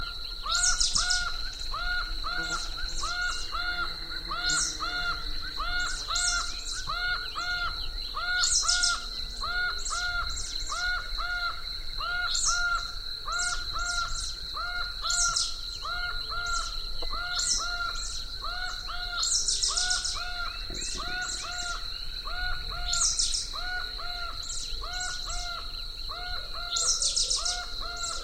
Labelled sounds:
Laughing Falcon (Herpetotheres cachinnans)
- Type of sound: song
- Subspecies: cachinnans
- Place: Maninalcingo. entre Ahuehuetltlan y Piaxtla, Puebla, Mexico
- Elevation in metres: 1500
- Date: 2016-08-12 07:00